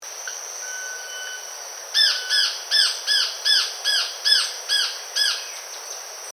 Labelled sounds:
Club-winged Manakin (Machaeropterus deliciosus)
- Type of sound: call
- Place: Buenaventura Reserve, El Oro, Ecuador
- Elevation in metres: 500
- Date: 2007-12-30 15:30